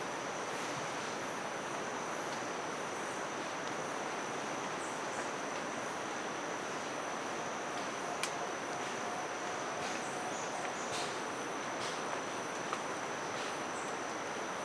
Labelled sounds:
Plain-backed Antpitta (Grallaria haplonota)
- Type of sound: song
- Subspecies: chaplinae
- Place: Serranía de la Concepción, Corregimiento de San Juan de Villalobos, Santa Rosa, Cauca, Colombia
- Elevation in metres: 1300
- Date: 2016-03-31 11:30